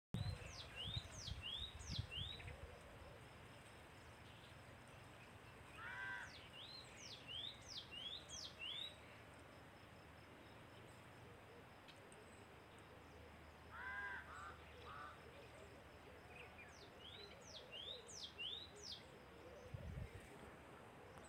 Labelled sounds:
Golden-breasted Bunting (Emberiza flaviventris)
- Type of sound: song
- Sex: male
- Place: Osoit, oloitoktok, Kenya
- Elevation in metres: 1400
- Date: 2020-02-03